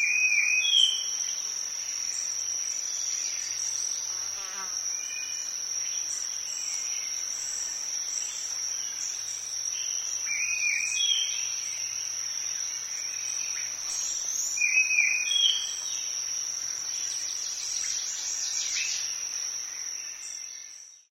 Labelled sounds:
White-breasted Wood Wren (Henicorhina leucosticta)
- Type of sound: Song